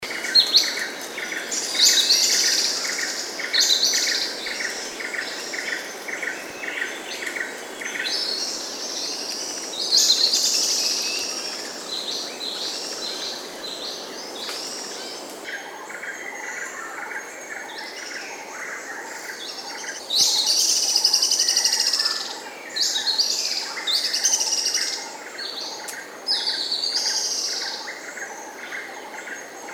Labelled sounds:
Violet Cuckoo (Chrysococcyx xanthorhynchus)
- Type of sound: aberrant, call
- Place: Cát Tiên National Park, Vietnam
- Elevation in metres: 130
- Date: 2018-03-25 07:40
- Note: Two birds in treetops giving unusual calls